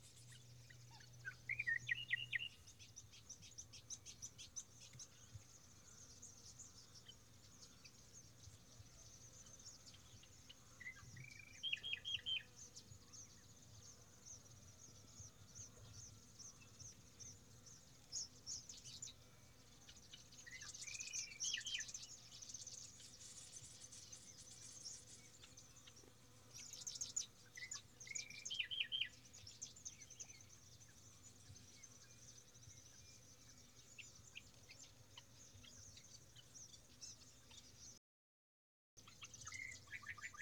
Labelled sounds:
Lesser Swamp Warbler (Acrocephalus gracilirostris)
- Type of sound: song
- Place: Greengrove Nature Reserve, Harare, Zimbabwe
- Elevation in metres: 1500
- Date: 1995-12-29 08:00